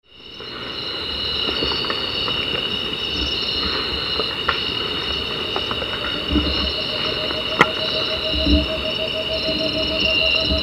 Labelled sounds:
Cinnamon Screech Owl (Megascops petersoni)
- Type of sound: song
- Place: Zamora-Chinchipe: NNE Chito, Ecuador
- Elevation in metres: 1435
- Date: 1997-01-03 19:35